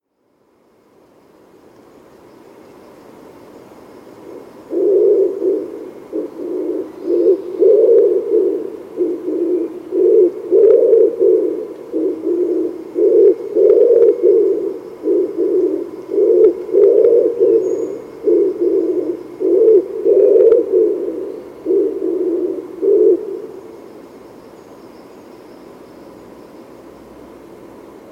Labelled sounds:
Common Wood Pigeon (Columba palumbus)
- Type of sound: song
- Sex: male
- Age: adult
- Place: Stockholm, Stockholm Municipality, Stockholms län, Sweden
- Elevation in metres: 40
- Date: 2021-03-27 05:00
- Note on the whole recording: Recorded passively on unattended parabola